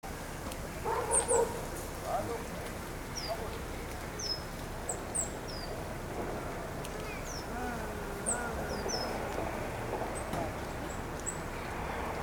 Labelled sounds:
Coal Tit (Periparus ater)
- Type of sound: call
- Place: Cheboksary, gorod Cheboksary, Chuvashia, Russian Federation
- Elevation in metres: 160
- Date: 2013-10-10 13:00